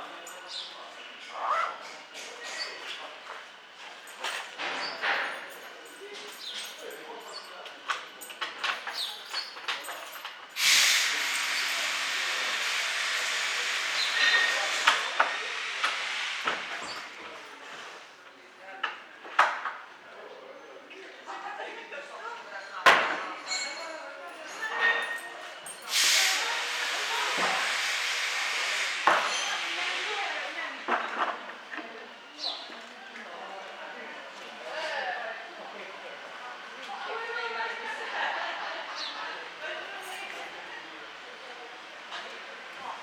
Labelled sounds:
Italian Sparrow (Passer italiae)
- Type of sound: song